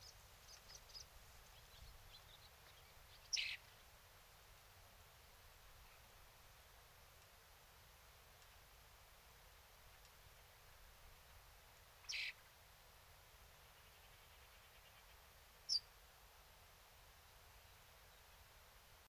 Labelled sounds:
Corn Bunting (Emberiza calandra)
- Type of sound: call